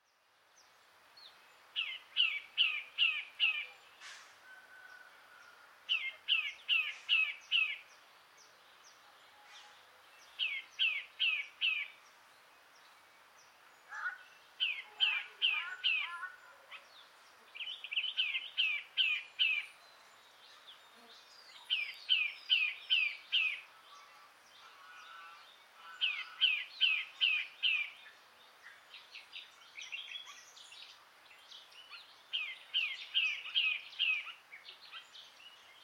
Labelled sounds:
Black-collared Apalis (Oreolais pulcher)
- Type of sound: song
- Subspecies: pulcher
- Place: Maruri, Nairobi, Kenya
- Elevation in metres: 1600
- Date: 2015-12-07 17:30
- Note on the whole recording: Singing from dense undergrowth. Same bird as XC294022